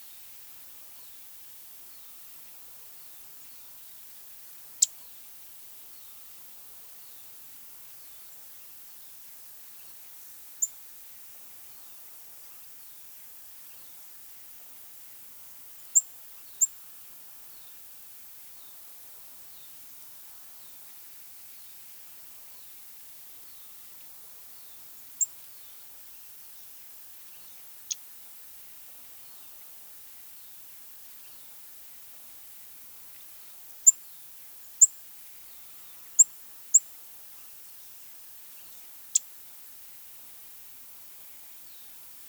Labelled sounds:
Townsend's Warbler (Setophaga townsendi)